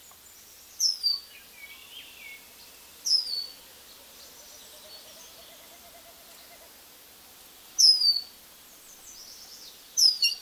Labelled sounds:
Red-winged Blackbird (Agelaius phoeniceus)
- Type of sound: call, song
- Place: Foam Lake No. 276 (near Leslie), Division No. 10, Saskatchewan, Canada
- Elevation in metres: 550
- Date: 2013-06-07 07:00